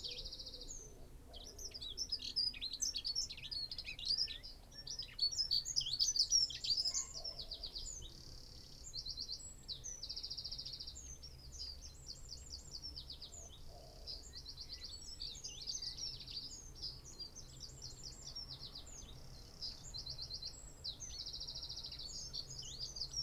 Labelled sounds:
Dunnock (Prunella modularis)
- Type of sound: song